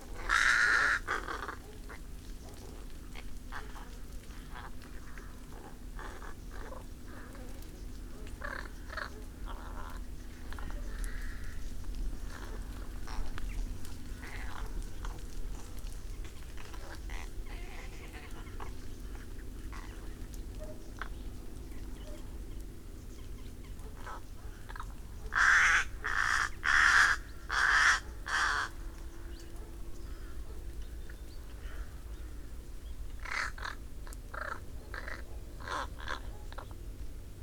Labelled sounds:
Rook (Corvus frugilegus)
- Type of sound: call